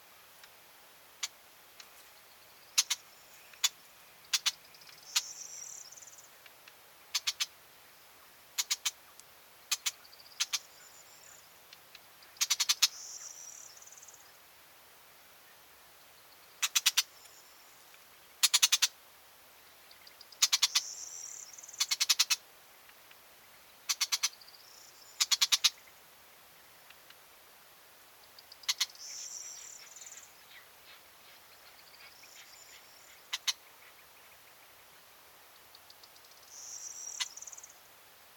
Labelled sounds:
Woodchat Shrike (Lanius senator)
- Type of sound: call
- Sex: male
- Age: adult
- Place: Alto Guadalquivir (near Villafranca de Córdoba), Córdoba, Andalucía, Spain
- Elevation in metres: 170
- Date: 2018-04-17
- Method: in the hand
- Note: ejemplar posado sobre una cerca. Hábitat de pastizal ganadero con acebuches, encinas y pinos dispersos